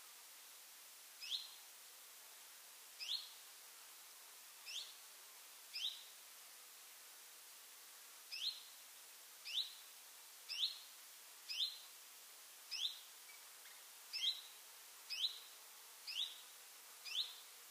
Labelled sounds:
Common Chiffchaff (Phylloscopus collybita)
- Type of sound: call